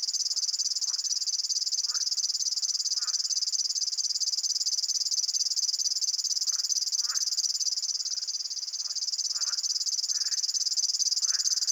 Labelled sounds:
River Warbler (Locustella fluviatilis)
- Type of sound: song